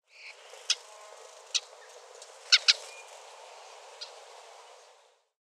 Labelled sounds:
Eurasian Tree Sparrow (Passer montanus)
- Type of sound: call
- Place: Sala Municipality, Västmanland County, Sweden
- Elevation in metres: 60
- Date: 2022-06-04 17:00